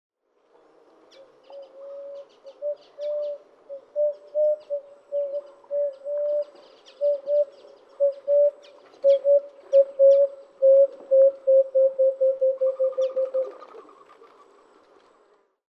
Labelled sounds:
Emerald-spotted Wood Dove (Turtur chalcospilos)
- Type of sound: song
- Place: Sof Omar, Ethiopia
- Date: 2015-12-11 12:00